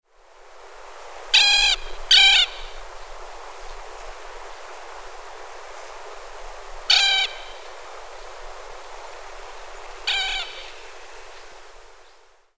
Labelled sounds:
Southern Lapwing (Vanellus chilensis)
- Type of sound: call
- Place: PN Lanin-Puerto Canoas, Neuquen, Argentina
- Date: 2002-01-18